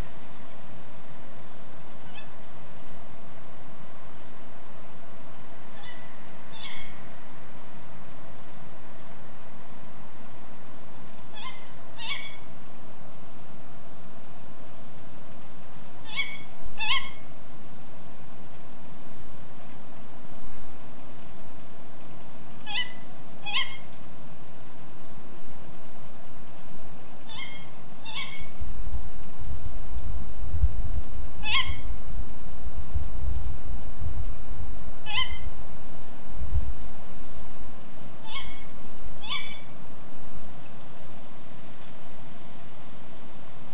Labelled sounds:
Tawny Owl (Strix aluco)